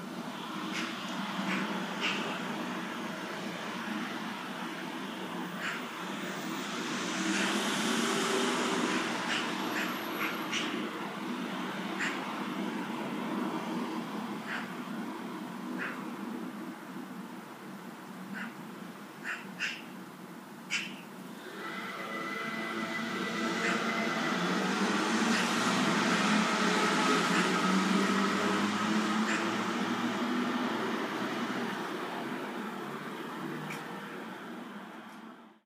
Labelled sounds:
Eurasian Magpie (Pica pica)
- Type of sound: call